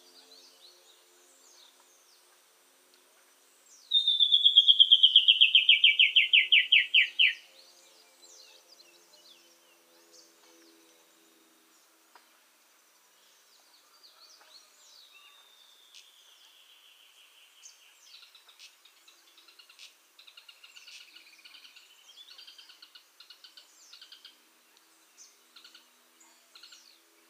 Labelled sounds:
White-bellied Antbird (Myrmeciza longipes)
- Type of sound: song